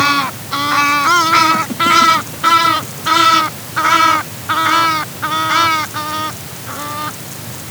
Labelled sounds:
Egyptian Goose (Alopochen aegyptiaca)
- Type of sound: Wing beat, call, flight call
- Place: Dosolo, Provincia di Mantova, Lombardia, Italy
- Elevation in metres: 20
- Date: 2020-09-22 08:48